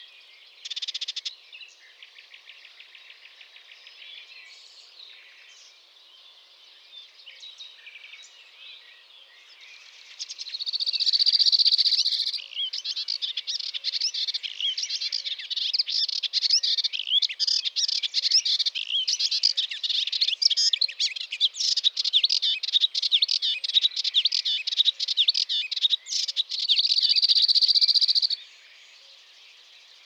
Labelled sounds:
Melodious Warbler (Hippolais polyglotta)
- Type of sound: call, rattle call, song
- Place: Fontainebleau, Seine-et-Marne, Île-de-France, France
- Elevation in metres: 130
- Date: 2020-05-18 06:00